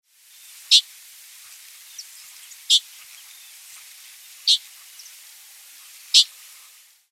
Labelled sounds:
Chalk-browed Mockingbird (Mimus saturninus)
- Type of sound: call
- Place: Punta del Este, Maldonado, Uruguay
- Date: 2005-02-19